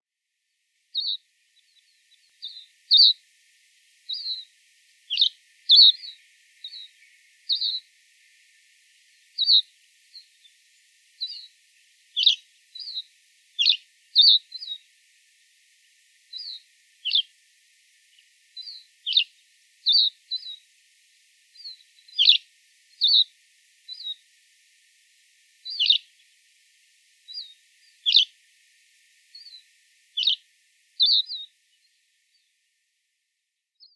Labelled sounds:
Red-capped Lark (Calandrella cinerea)
- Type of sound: call
- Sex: male, uncertain
- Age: adult
- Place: City of Matlosana (near Klerksdorp), Southern DC, North West, South Africa
- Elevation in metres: 1400
- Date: 2021-11-20 07:00
- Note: Calling from road side